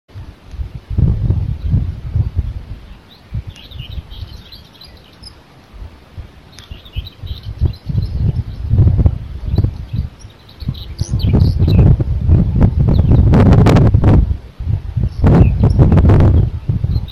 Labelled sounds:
Common Whitethroat (Curruca communis)
- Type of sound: song
- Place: Selva di Progno (near Pagani), Provincia di Verona, Veneto, Italy
- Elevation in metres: 1300
- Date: 2017-05-27 10:00
- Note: I think it is Sylvia sp., this audio was recorded in the mountains